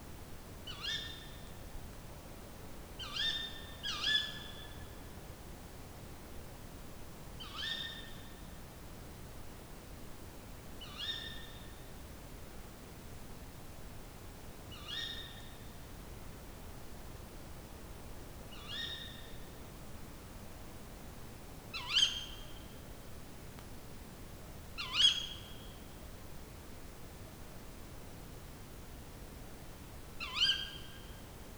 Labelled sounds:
Tawny Owl (Strix aluco)
- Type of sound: call
- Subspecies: aluco
- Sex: female
- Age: adult
- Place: Diósjenő, Rétság District, Nógrád County, Hungary
- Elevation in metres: 320
- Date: 2013-03-07 23:50
- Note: Not modified. A patch of mixed forest on the edge of a village